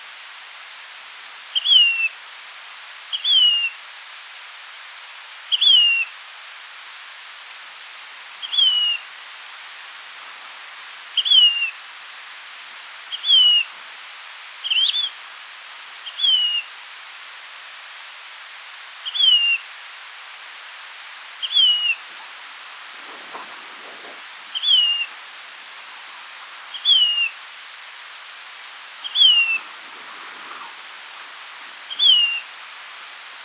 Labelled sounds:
Say's Phoebe (Sayornis saya)
- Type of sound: song
- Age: adult
- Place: Division Creek (near Big Pine), Inyo County, California, United States
- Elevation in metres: 1600
- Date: 2021-04-17 10:00
- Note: Audio Technica ATR 6550 mic Tascam DR-05 Audacity